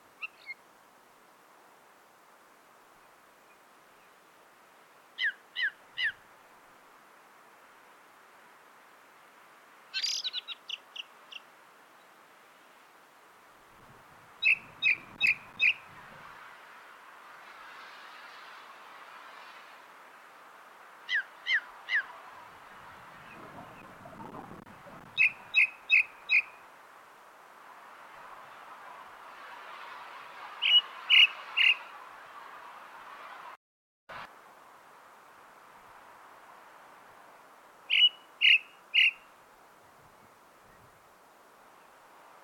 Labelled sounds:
Ring Ouzel (Turdus torquatus)
- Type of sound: song